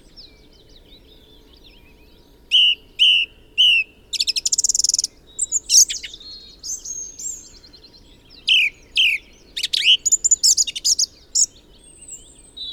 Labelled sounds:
Song Thrush (Turdus philomelos)
- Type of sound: song